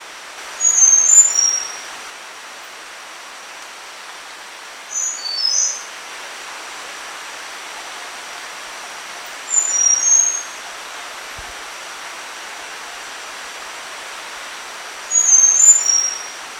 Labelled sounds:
Rufous-chested Flycatcher (Ficedula dumetoria)
- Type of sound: song
- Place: Lochut, Waeng District, Narathiwat, Thailand
- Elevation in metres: 110
- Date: 2022-06-25 09:00